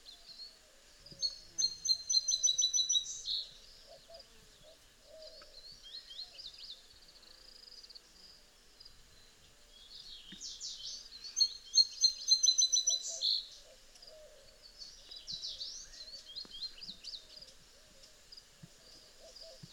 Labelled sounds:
Song Sparrow (Melospiza melodia)
- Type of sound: song